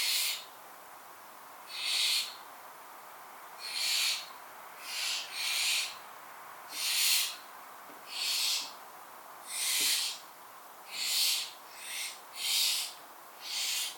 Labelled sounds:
Western Barn Owl (Tyto alba)